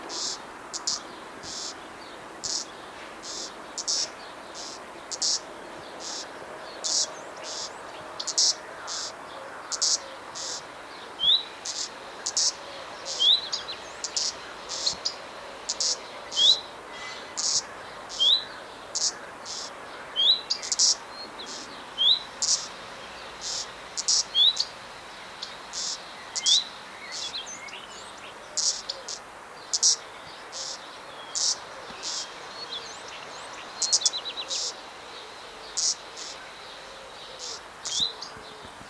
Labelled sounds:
Common Redstart (Phoenicurus phoenicurus)
- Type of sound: alarm call, begging call, call
- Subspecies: phoenicurus
- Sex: female, male
- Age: adult, nestling
- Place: Riehen, Basel-Stadt, Basel-Stadt, Switzerland
- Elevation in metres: 260
- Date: 2022-05-30 08:10
- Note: freshly fledged juvenile and both adults calling